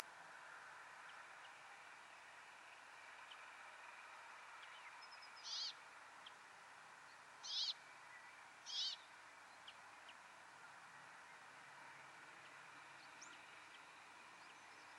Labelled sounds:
Brambling (Fringilla montifringilla)
- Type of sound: flight call
- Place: Ballyvoge, Cork, County Cork, Ireland
- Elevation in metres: 50
- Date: 2021-11-02 10:00
- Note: An individual caught (by an autonomous recorder) in active migration amongst chaffinches, during a very good year for the species in Ireland and across western Europe